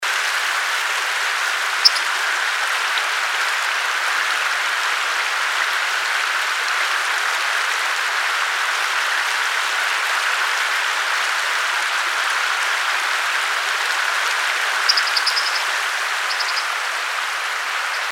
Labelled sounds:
American Dipper (Cinclus mexicanus)
- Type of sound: call
- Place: Morrison, Jefferson County, Colorado, United States
- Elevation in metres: 1800
- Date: 2009-04-11 18:30